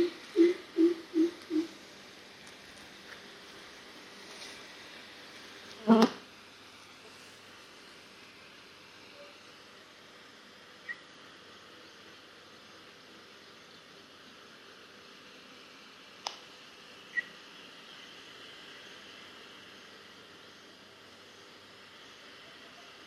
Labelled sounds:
Greater Coucal (Centropus sinensis)
- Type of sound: call